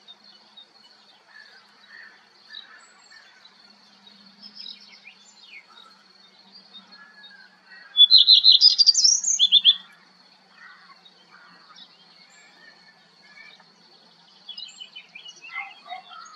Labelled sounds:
Common Redstart (Phoenicurus phoenicurus)